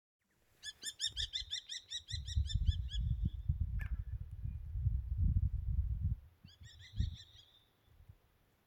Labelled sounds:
Common Kestrel (Falco tinnunculus)
- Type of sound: flight call
- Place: Yu Shu Zang Zu Zi Zhi Zhou, Qing Hai Sheng, China
- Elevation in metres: 4300
- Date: 2023-06-23 11:06